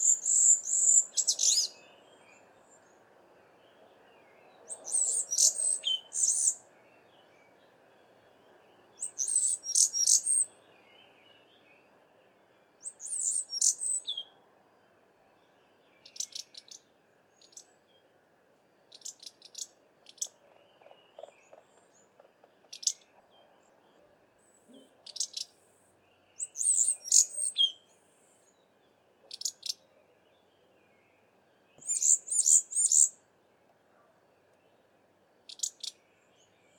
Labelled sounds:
Fiscal Flycatcher (Melaenornis silens)
- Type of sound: dawn song
- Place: 12 Willeton Road (near Grahamstown), Western District, Eastern Cape, South Africa
- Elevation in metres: 600
- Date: 2021-09-13 06:30